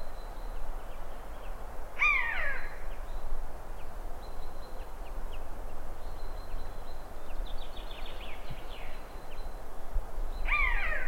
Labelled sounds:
Eurasian Jay (Garrulus glandarius)
- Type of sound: call